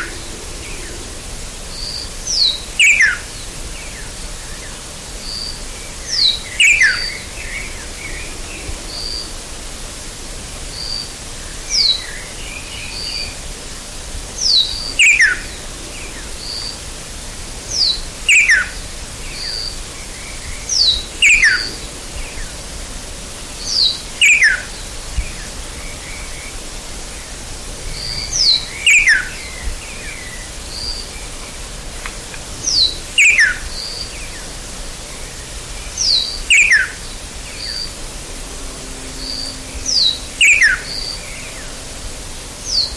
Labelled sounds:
Long-billed Wren (Cantorchilus longirostris)
- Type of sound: call